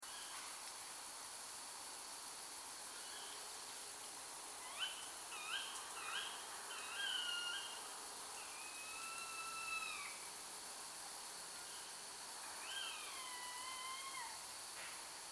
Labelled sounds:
Tawny Owl (Strix aluco)
- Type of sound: call
- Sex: female
- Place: Herbignac, Loire-Atlantique, Pays de la Loire, France
- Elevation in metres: 0
- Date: 2020-08-17 23:00